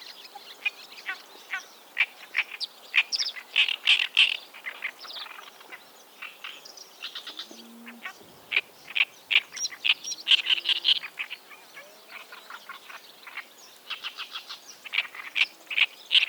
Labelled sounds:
Oriental Reed Warbler (Acrocephalus orientalis)
- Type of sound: song